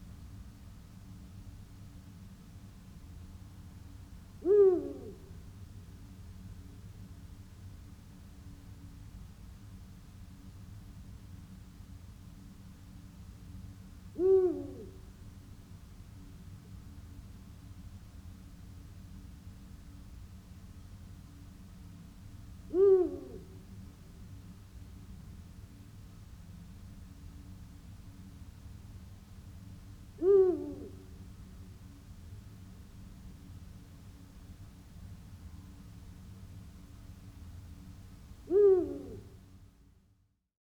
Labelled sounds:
Eurasian Eagle-Owl (Bubo bubo)
- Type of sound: song